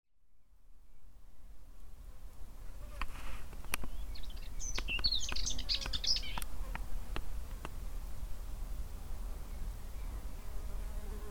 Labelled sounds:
Eastern Subalpine Warbler (Curruca cantillans)
- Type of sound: song
- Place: Ganges, Hérault, Occitanie, France
- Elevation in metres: 200
- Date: 2017-05-22 17:00